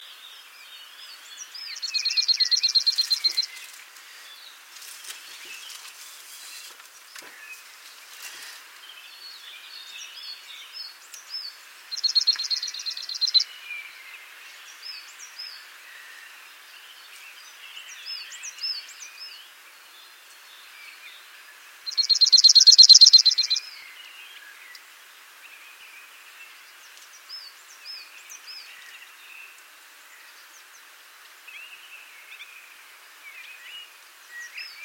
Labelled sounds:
Cirl Bunting (Emberiza cirlus)
- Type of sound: song
- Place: Corenc, France
- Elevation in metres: 760
- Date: 2010-04-27 13:10